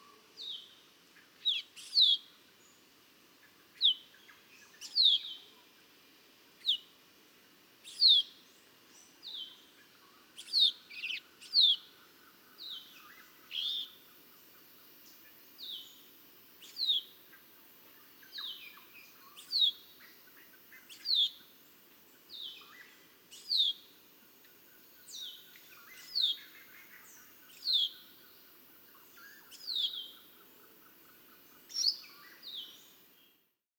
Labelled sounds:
Thick-billed Euphonia (Euphonia laniirostris)